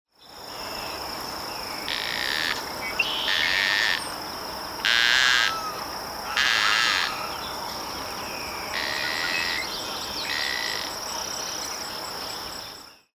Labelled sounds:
Snail Kite (Rostrhamus sociabilis)
- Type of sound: call
- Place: Lakefront Park, Saint Cloud, Osceola County, Florida, United States
- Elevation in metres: 20
- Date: 2017-02-28 08:16
- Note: hidden in marsh